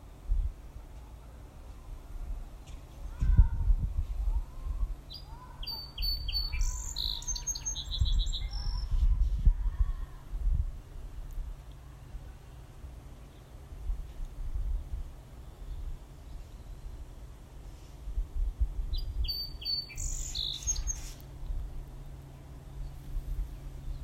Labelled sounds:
Song Sparrow (Melospiza melodia)
- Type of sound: song